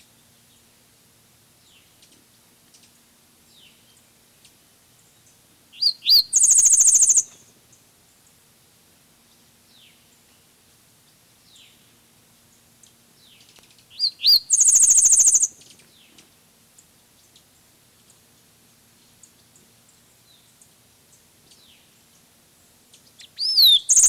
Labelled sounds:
Collared Towhee (Pipilo ocai)
- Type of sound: song